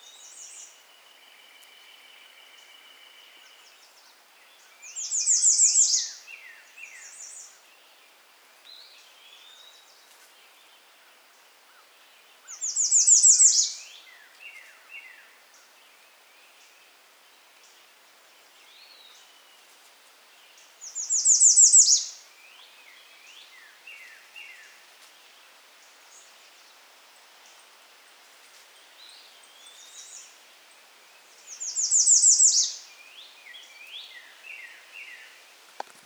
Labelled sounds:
American Redstart (Setophaga ruticilla)
- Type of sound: song